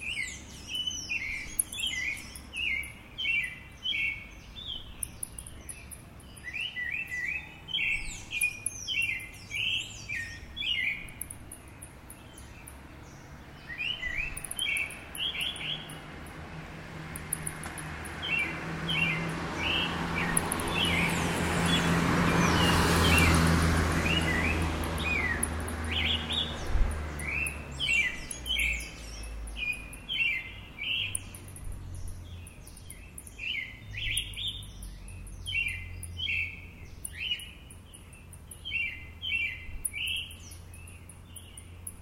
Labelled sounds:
Black-billed Thrush (Turdus ignobilis)
- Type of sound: dawn song